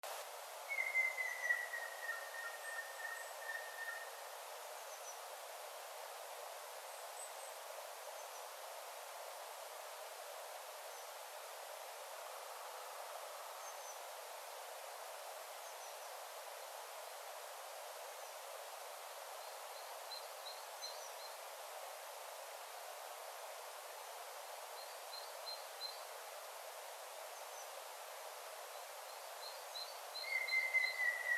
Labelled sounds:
Grey-headed Woodpecker (Picus canus)
- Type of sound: song
- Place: Siebentischwald, Augsburg, Bavarian Swabia, Bavaria, Germany
- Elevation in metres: 500
- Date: 2017-02-18 09:00
- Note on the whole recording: in riverside forest -- sound was trapped - habi: 'r..we.brom-IN1' ...(Great Tit: song at 0:25)